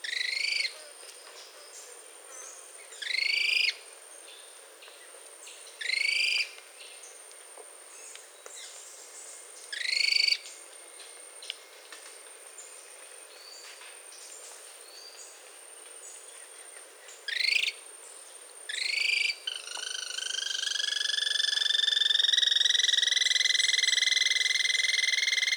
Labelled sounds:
Chestnut-winged Hookbill (Ancistrops strigilatus)